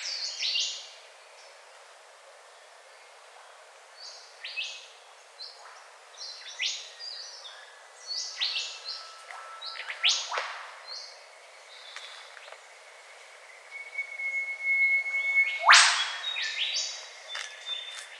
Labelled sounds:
Eastern Whipbird (Psophodes olivaceus)